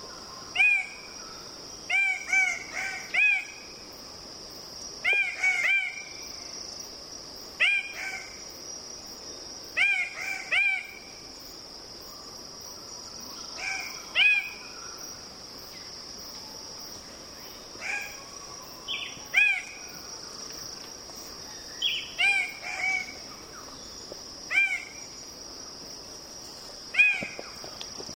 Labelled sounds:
Red Bird-of-paradise (Paradisaea rubra)
- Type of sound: call